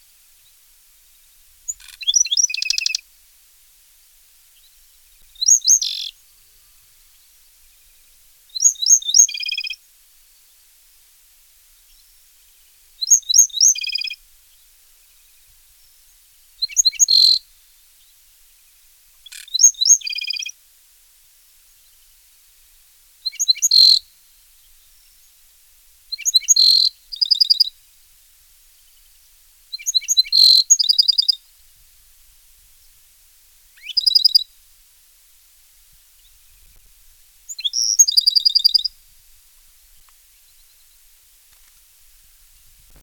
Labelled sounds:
Black-throated Sparrow (Amphispiza bilineata)
- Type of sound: song